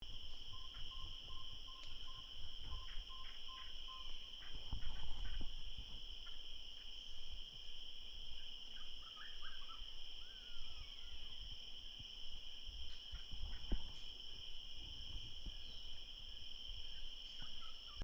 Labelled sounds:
Cameroon Olive Greenbul (Phyllastrephus poensis)
- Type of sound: call
- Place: Rumpi Hills northwest of Dikome Balue, Cameroon
- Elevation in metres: 1400
- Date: 2015-03-22 12:55
- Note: Contact calls of a group of Phyllastrephus poensis feeding in a riparian area in disturbed submontane forest